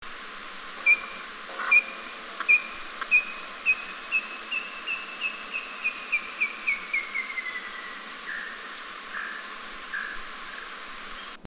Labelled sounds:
Small-billed Tinamou (Crypturellus parvirostris)
- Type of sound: song
- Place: Caravelas, Bahia, Brazil
- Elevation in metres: 30
- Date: 2017-04-21 07:00
- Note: FCF2063 - Fonoteca Casa da Floresta